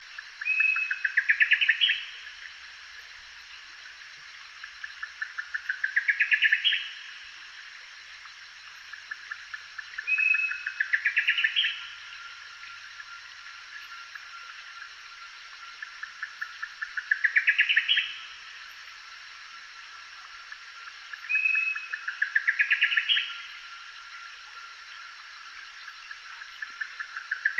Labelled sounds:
Buff-collared Nightjar (Antrostomus ridgwayi)
- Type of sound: song
- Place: canyon del sabino Santa María Tecomavaca, Santa María Tecomavaca, Oaxaca, Mexico
- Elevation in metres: 650
- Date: 2017-08-26 06:30